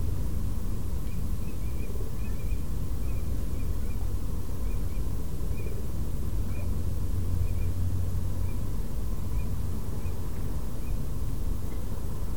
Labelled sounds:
Eurasian Teal (Anas crecca)
- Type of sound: flight call, nocturnal flight call
- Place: Great Britain (near Hunmanby), North Yorkshire, England, United Kingdom
- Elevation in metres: 60
- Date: 2021-03-07 19:05